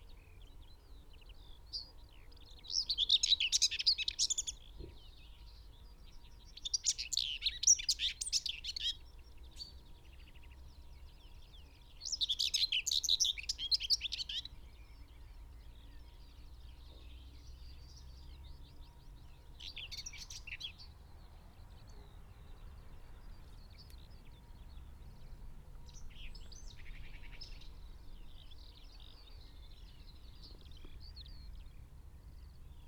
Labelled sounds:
Common Whitethroat (Curruca communis)